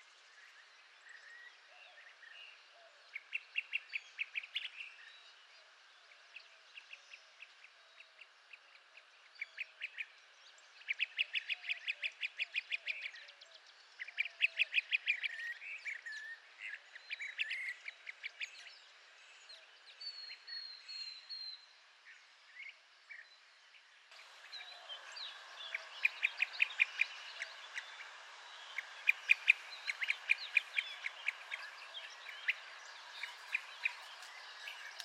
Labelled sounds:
Brown-crested Flycatcher (Myiarchus tyrannulus)
- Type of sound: call